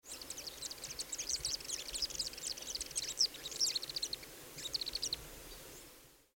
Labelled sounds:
Short-tailed Swift (Chaetura brachyura)
- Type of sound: call
- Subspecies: brachyura
- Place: Awala-Yalimapo, digue, French Guiana
- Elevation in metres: 2